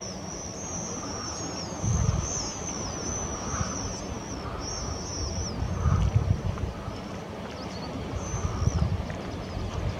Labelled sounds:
Plain Swift (Apus unicolor)
- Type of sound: call
- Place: Los Realejos, Tenerife, Canarias, Spain
- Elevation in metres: 130
- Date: 2019-01-20 10:00